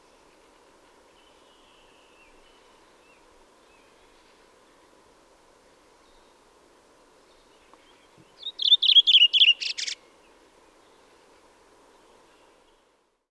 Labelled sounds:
Redwing (Turdus iliacus)